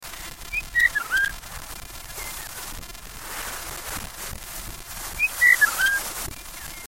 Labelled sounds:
Herero Chat (Namibornis herero)
- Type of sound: Song
- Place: Spitzkoppe, Namibia
- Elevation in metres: 1100
- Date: 2009-11-13 7:18